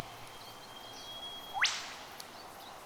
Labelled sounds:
Eastern Whipbird (Psophodes olivaceus)
- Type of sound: song
- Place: Healesville, Maroondah Reservior, Australia
- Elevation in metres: 140
- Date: 2024-01-27 10:30